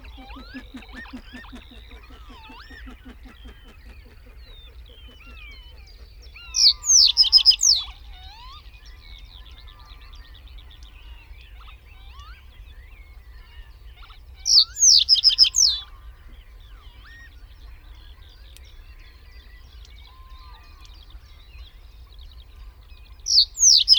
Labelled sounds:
Common Reed Bunting (Emberiza schoeniclus)
- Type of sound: song